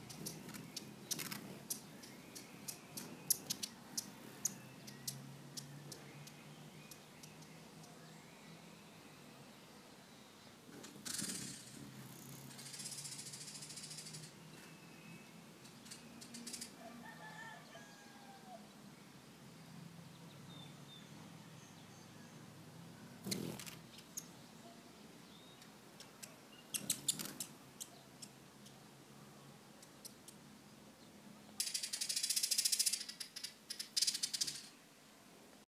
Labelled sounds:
Broad-billed Hummingbird (Cynanthus latirostris)